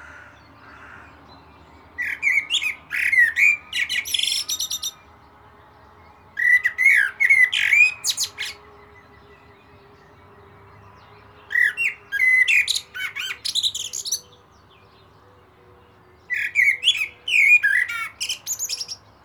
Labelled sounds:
Common Blackbird (Turdus merula)
- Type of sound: song